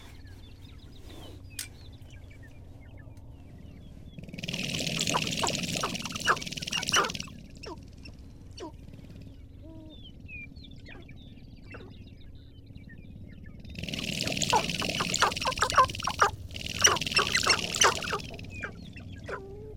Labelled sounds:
Sharp-tailed Grouse (Tympanuchus phasianellus)
- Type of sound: lekking